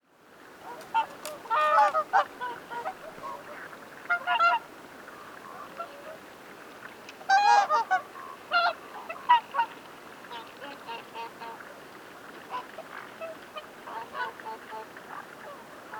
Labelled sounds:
Whooper Swan (Cygnus cygnus)
- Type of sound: call
- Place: Sääre, Saaremaa Parish, Saare County, Estonia
- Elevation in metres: 0
- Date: 2024-02-28 19:30
- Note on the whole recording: Feeding flock on a coastal bay